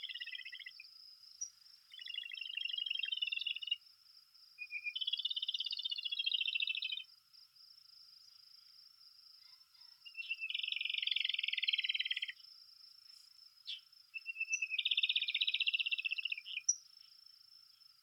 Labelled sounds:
Rufous-tailed Robin (Larvivora sibilans)